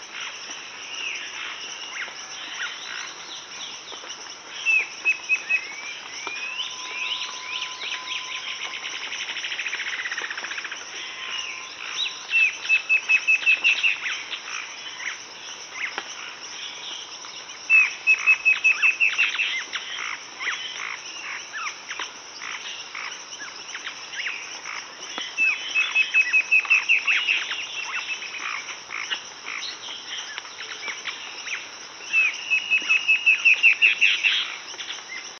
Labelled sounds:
Spix's Warbling Antbird (Hypocnemis striata)
- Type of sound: song